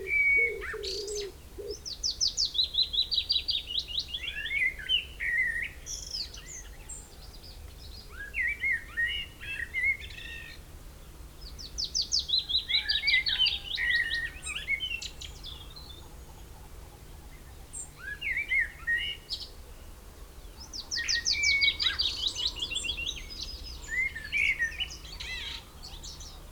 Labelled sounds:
Common Blackbird (Turdus merula)
- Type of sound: song